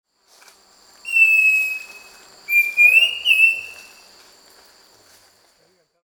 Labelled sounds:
Brown-winged Schiffornis (Schiffornis turdina)
- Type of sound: canto
- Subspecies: turdina
- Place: RPPN Estação Veracel, Brazil
- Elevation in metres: 80
- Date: 2019-09-04 09:15